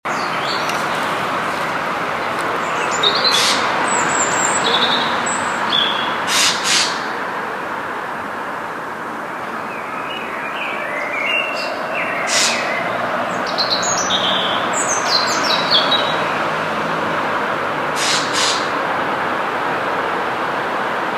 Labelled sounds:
Eurasian Jay (Garrulus glandarius)
- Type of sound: alarm call, call
- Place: Köln, Riehl Slabystr. (near Köln), Köln, Nordrhein-Westfalen, Germany
- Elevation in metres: 50
- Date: 2017-05-21 20:00